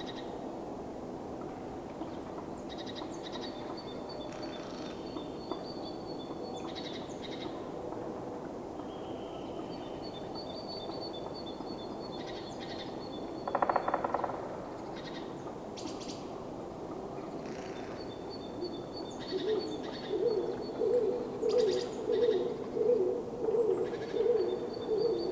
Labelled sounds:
Stock Dove (Columba oenas)
- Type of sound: song